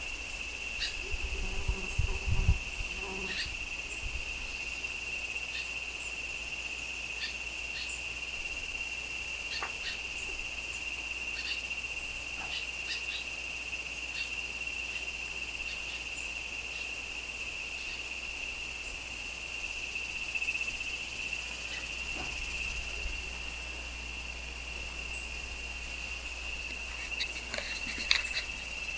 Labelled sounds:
Scarlet-rumped Tanager (Ramphocelus passerinii)
- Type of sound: call